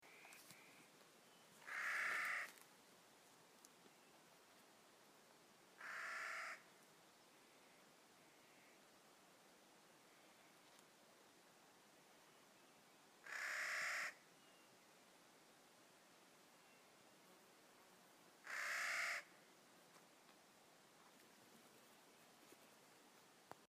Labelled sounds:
Clark's Nutcracker (Nucifraga columbiana)
- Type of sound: call
- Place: Columbine Campground vicinity, Nye County, Nevada, United States
- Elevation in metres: 2600
- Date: 2015-07-06 09:00
- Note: This bird was one of a flock of a dozen or so, possibly multiple family groups foraging on a hillside of Pinyon-Juniper at about 9500ft elevation. It is giving a different call type than XC256082 and XC256080. This was the most common call being used by the birds in the area